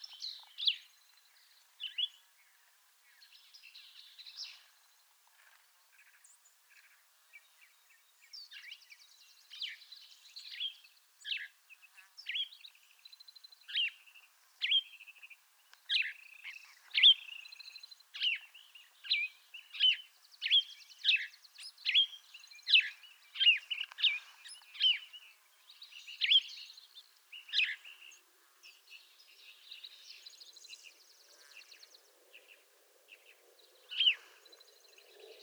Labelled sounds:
Grey Vireo (Vireo vicinior)
- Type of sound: song